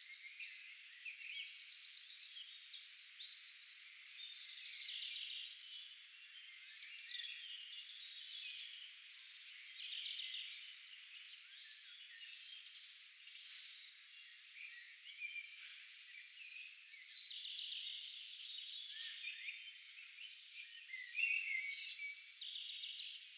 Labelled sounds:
Goldcrest (Regulus regulus)
- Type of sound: song